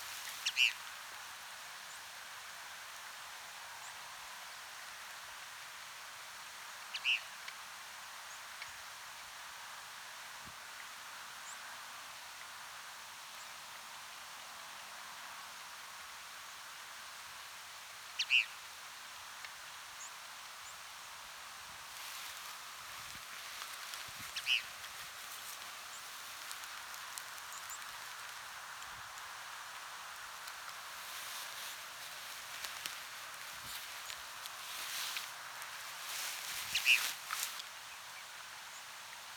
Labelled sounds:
Cassin's Kingbird (Tyrannus vociferans)
- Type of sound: call
- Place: Maxwell Natural Area, Fort Collins, Larimer County, Colorado, United States
- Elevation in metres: 1600
- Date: 2017-09-27 08:45